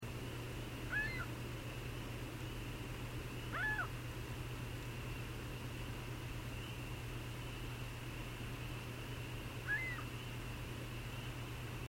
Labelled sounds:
Ring-billed Gull (Larus delawarensis)
- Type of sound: nocturnal flight call
- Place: United States Caroline New York Nocturnal Flight Call Recording Station, United States
- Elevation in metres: 400
- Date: 2012-05-01